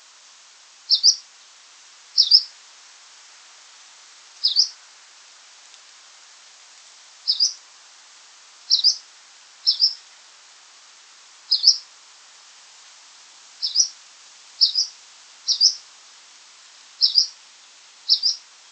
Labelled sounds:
Hume's Leaf Warbler (Phylloscopus humei)
- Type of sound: call